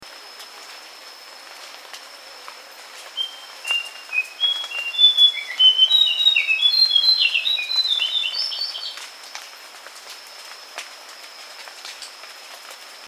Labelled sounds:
Lesser Shortwing (Brachypteryx leucophris)
- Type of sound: song
- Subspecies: leucophris
- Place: Gunung Rinjani, above Senaru, Lombok, West Nusa Tenggara, Indonesia
- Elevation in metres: 650
- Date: 2012-11-13 13:17
- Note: Single song phrase - response to playback of XC166493. The length of time between song phrases was very long, at least 90-120 s